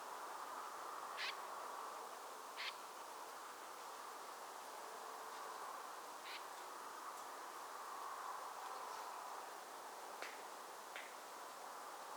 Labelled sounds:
Common Snipe (Gallinago gallinago)
- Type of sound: nocturnal flight call
- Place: Arrondissement de Lons-le-Saunier (near La Tour-du-Meix), Jura, Bourgogne-Franche-Comté, France
- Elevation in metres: 550
- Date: 2021-02-28 21:00